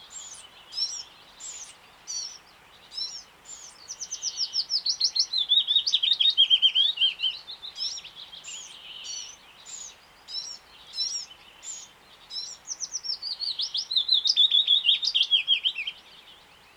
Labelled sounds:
Willow Warbler (Phylloscopus trochilus)